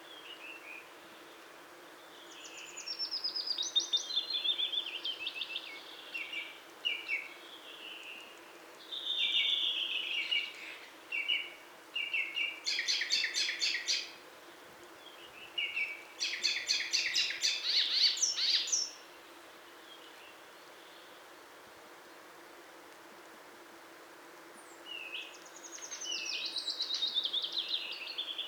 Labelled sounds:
Icterine Warbler (Hippolais icterina)
- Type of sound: song